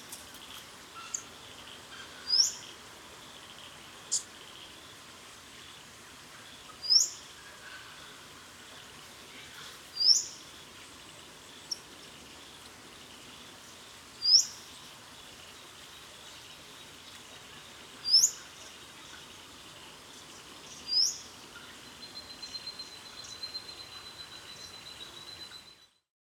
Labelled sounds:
Australian Golden Whistler (Pachycephala pectoralis)
- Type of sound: call